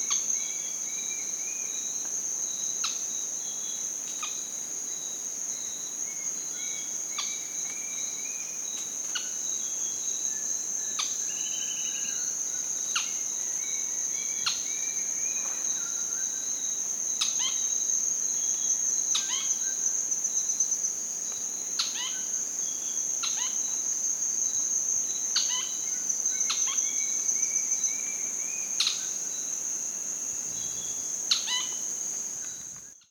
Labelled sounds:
Olive-backed Foliage-gleaner (Automolus infuscatus)
- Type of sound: call